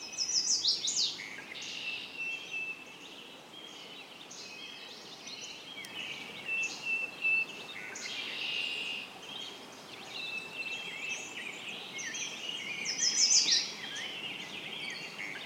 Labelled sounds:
Chestnut-sided Warbler (Setophaga pensylvanica)
- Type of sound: song